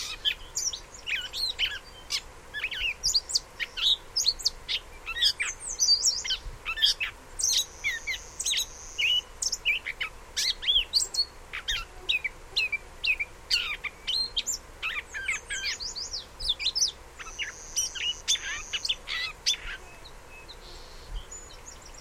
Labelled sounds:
Grey Catbird (Dumetella carolinensis)
- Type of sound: song